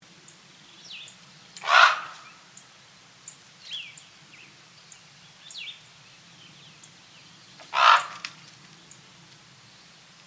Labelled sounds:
Northern Raven (Corvus corax)
- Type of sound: call
- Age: juvenile
- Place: Porter Canyon, Desatoya Range, Lander County, Nevada, United States
- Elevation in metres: 2100
- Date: 2017-06-07 07:30
- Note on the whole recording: Calling from stand of fairly dense pinyon about 30ft from me, 3-4 juveniles present but I think only two are vocalizing. Amplified and high pass filter with Audacity. Recorded on Olympus LS-P2